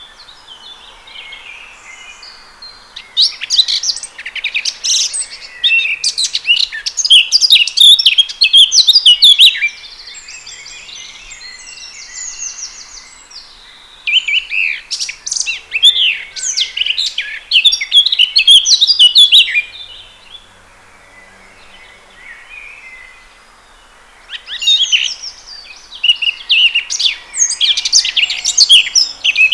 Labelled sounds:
Eurasian Blackcap (Sylvia atricapilla)
- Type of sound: song